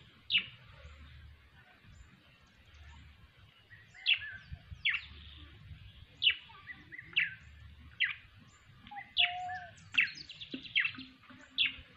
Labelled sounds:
Northern Grey-headed Sparrow (Passer griseus)
- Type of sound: call